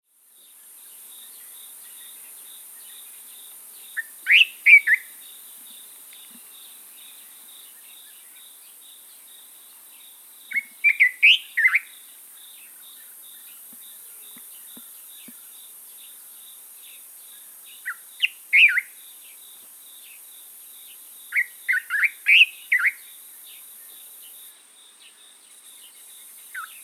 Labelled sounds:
Dark-capped Bulbul (Pycnonotus tricolor)
- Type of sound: song
- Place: Bushwillow Estate, Vaalkop Dam Nature Reserve, near Beestekraal, North West, South Africa
- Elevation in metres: 1000
- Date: 2015-12-26 05:00
- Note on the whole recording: Relaxed song from a bird at dawn